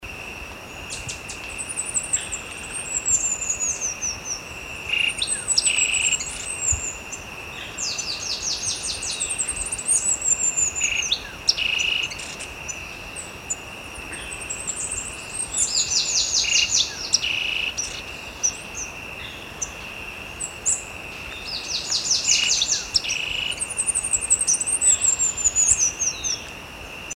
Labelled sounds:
Golden-eyed Flowerpiercer (Diglossa glauca)
- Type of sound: song
- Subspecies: tyrianthina
- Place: Zamora-Chinchipe: above 'Cabañas Yankuam' 2 km S Las Orchideas, Nangaritza Valley, Ecuador
- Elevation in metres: 1175
- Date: 2007-04-07 10:35